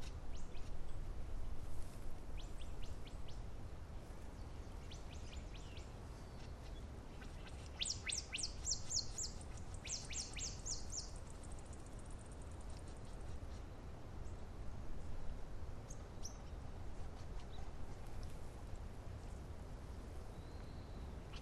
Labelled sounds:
Tit-like Dacnis (Xenodacnis parina)
- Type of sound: call